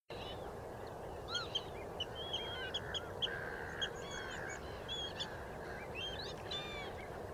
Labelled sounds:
Water Rail (Rallus aquaticus)
- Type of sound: call
- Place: Oare, Kent, England, United Kingdom
- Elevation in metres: 0
- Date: 2015-08-07 08:00